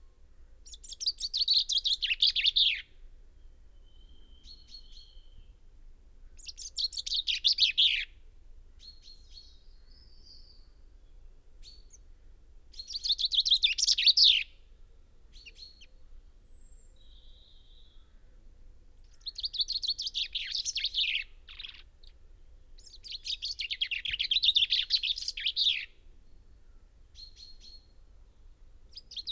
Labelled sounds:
Common Chaffinch (Fringilla coelebs)
- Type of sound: song